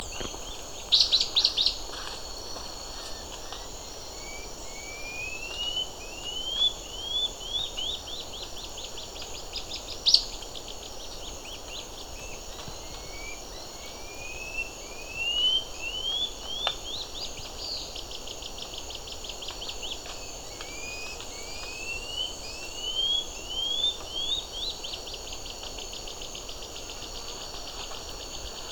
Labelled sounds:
Common Scale-backed Antbird (Willisornis poecilinotus)
- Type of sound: call, song
- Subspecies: duidae
- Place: Tabajos tracks, Sao Gabriel da Cachoeira, Amazonas, Brazil
- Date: 2006-07-22 08:00
- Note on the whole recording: ID certainty 90%. (Archiv. tape 393 side A track 16 seq. C)